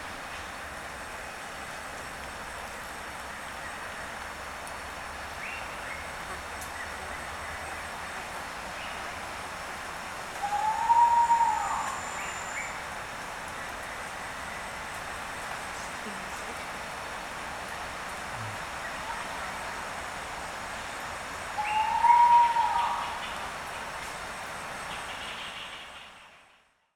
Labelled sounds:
Coral-billed Ground Cuckoo (Carpococcyx renauldi)
- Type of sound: song